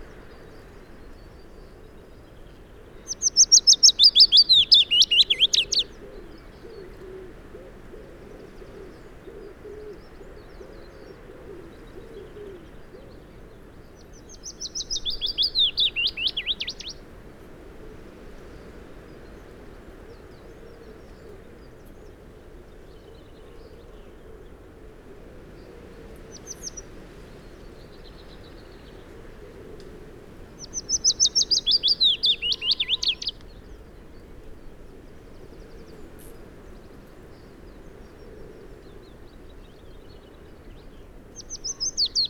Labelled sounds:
Willow Warbler (Phylloscopus trochilus)
- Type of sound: song